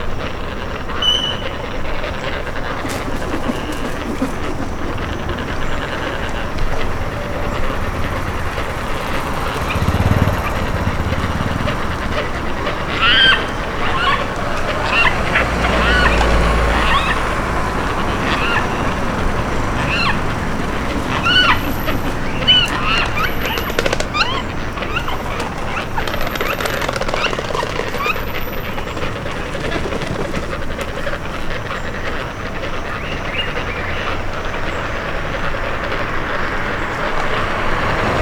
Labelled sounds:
Marabou Stork (Leptoptilos crumenifer)
- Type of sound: call